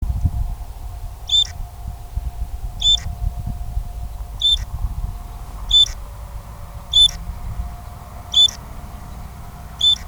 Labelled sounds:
Great Grey Shrike (Lanius excubitor)
- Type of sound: song
- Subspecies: pallidirostris
- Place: Yrgyz District, Aktobe, Kazakhstan
- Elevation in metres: 120
- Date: 2014-04-28 18:30